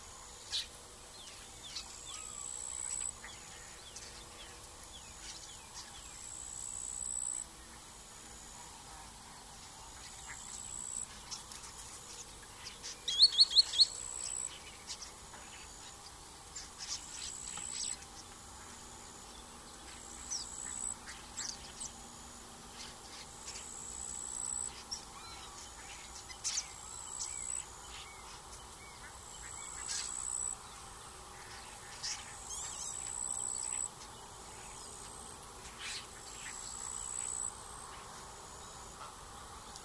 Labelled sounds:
Green Sandpiper (Tringa ochropus)
- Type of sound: call